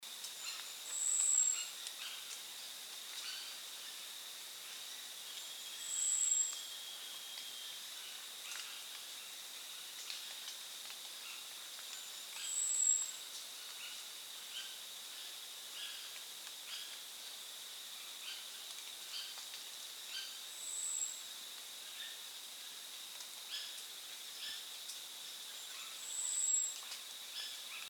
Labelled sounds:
Sulawesi Bush Warbler (Locustella castanea)
- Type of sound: song
- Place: Wolo, Kolaka Regency, South East Sulawesi, Indonesia
- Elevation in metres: 1950
- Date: 2018-09-18 08:46
- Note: This could be a new taxon. Playback experiments suggested that this taxon makes two song types, one of which (this one) is similar to those from other parts of Sulawesi, the other being a novel song (e.g. XC601648, XC601650). It is possible that the two song types are made by different members of a pair, but this requires confirmation. Both song types were heard at every elevation where Locustella were found